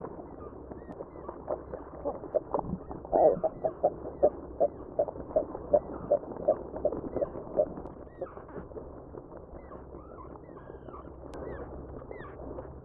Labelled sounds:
Great White Pelican (Pelecanus onocrotalus)
- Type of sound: call
- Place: Comuna Pardina, Județul Tulcea, Romania
- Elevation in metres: 0
- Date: 2014-06-25 15:00